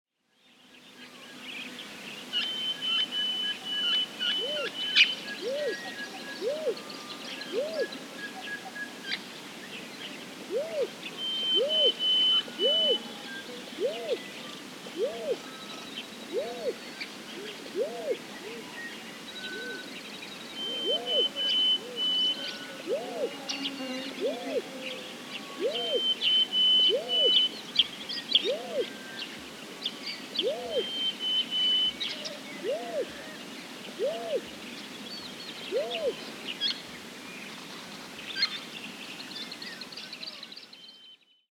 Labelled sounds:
Crested Pigeon (Ocyphaps lophotes)
- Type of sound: song
- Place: Paroo Darling National Park, New South Wales, Australia
- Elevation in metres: 120
- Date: 2019-08-31 09:00